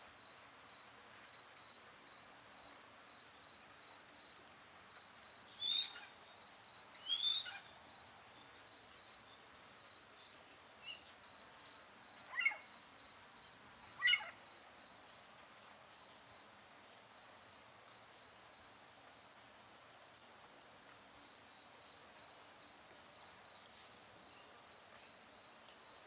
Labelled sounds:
Blue Jay (Cyanocitta cristata)
- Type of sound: call